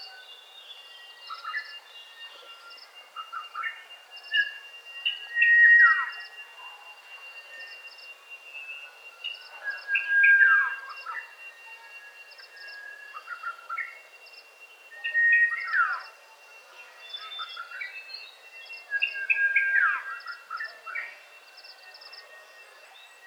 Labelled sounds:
Brown Illadopsis (Illadopsis fulvescens)